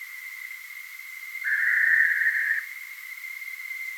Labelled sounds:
Western Barn Owl (Tyto alba)
- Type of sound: flight call
- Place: Magliano in Toscana, Provincia di Grosseto, Toscana, Italy
- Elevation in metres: 100
- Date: 2010-10-16 06:00